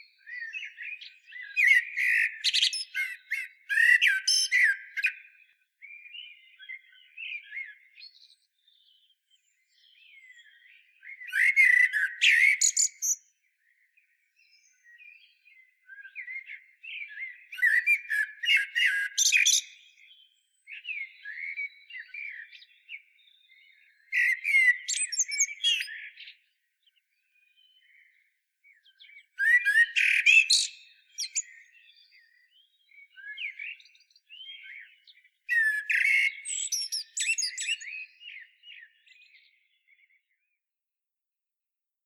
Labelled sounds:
Common Blackbird (Turdus merula)
- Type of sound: song